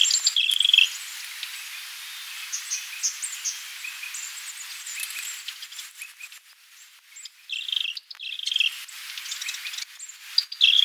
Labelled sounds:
Red-capped Robin (Petroica goodenovii)
- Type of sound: call, song
- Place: Dryandra, Shire of Cuballing, Western Australia, Australia
- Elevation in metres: 300
- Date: 2018-12-01 09:00
- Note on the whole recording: Song of an adult with contact calls from nearby juvenile, about 2 to 4 meters above ground, with adult moving along branches of dead tree, about 2 km inside dry woods from park road